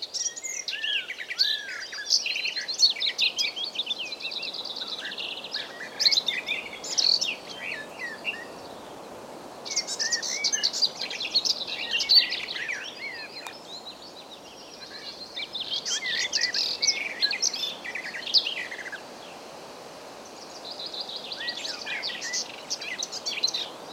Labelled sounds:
Garden Warbler (Sylvia borin)
- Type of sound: song